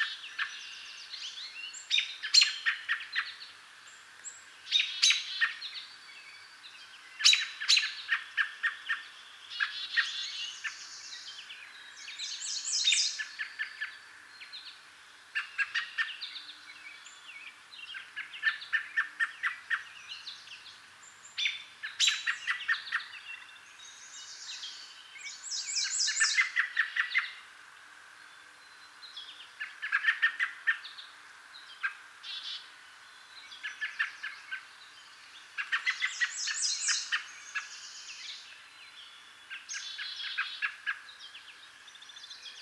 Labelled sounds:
American Robin (Turdus migratorius)